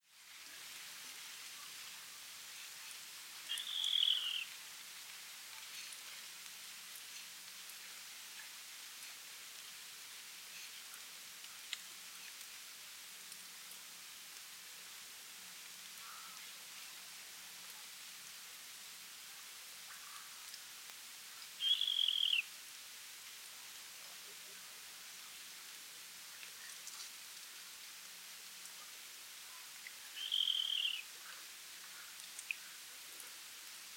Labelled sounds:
Water Rail (Rallus aquaticus)
- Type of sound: call
- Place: Landkreis Vorpommern-Greifswald (near Bugewitz), Mecklenburg-Vorpommern, Germany
- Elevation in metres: 0
- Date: 2020-07-12 22:30